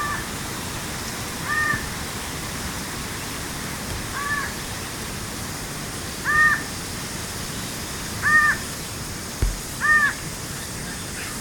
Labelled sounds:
Variable Antshrike (Thamnophilus caerulescens)
- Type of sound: call